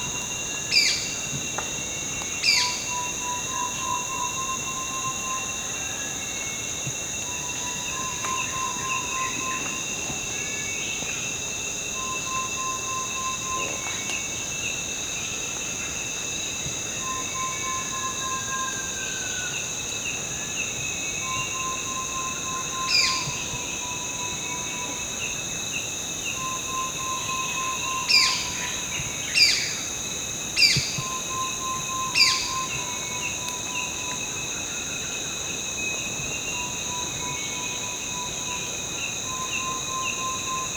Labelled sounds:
Grey-throated Barbet (Gymnobucco bonapartei)
- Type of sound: call
- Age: adult
- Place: Kakamega Forest Reserve, Kenya
- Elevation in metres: 1600
- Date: 2023-06-06 07:00